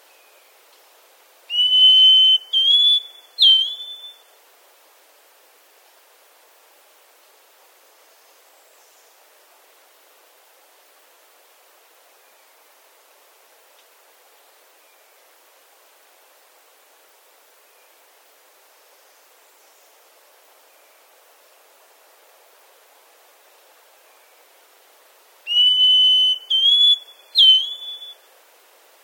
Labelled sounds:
Brown-winged Schiffornis (Schiffornis turdina)
- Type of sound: song